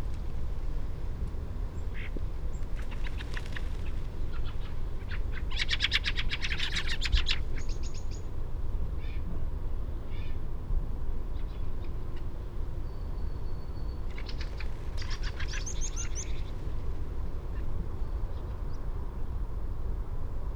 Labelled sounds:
Fieldfare (Turdus pilaris)
- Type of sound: flight call
- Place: Maastricht, Maastricht, Limburg, Netherlands
- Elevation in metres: 40
- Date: 2023-11-24 09:00